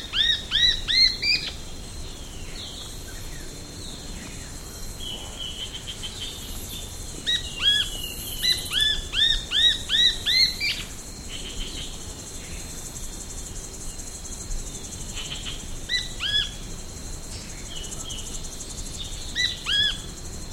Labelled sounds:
Stripe-breasted Spinetail (Synallaxis cinnamomea)
- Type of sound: song